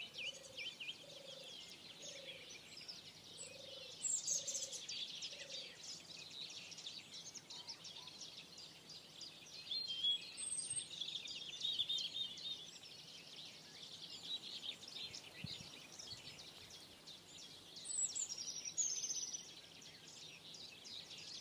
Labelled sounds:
European Turtle Dove (Streptopelia turtur)
- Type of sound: song